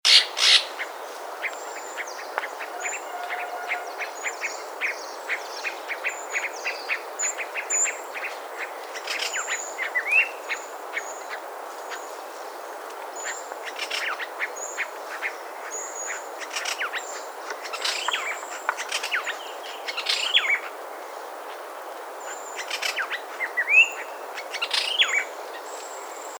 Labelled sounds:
Black-headed Shrike-babbler (Pteruthius rufiventer)
- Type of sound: call
- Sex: male
- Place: Mishmi, above Hunli (3), Arunachal Pradesh, India
- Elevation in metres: 2600
- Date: 2013-04-08 16:17
- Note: Response to playback - three birds came in very close and were interacting with each other, making these vocalisations. Certainly males present, but not sure if there was a female as well. Same birds as on XC157815, XC157816